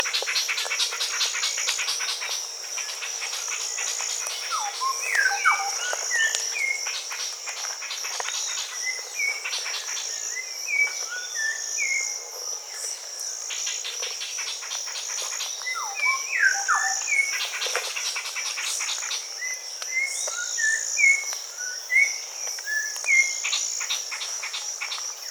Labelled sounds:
Sooty Ant Tanager (Habia gutturalis)
- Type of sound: song
- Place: Rio Claro, Puerto Truinfo, Antioquia, Colombia
- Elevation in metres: 500
- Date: 2012-02-17 07:00